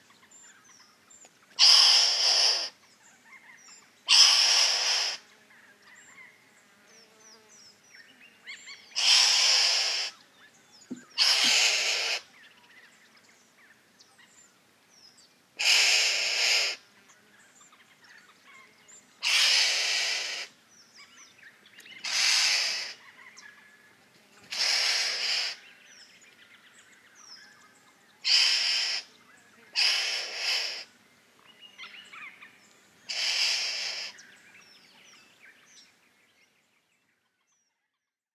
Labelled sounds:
Spotted Bowerbird (Chlamydera maculata)
- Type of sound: call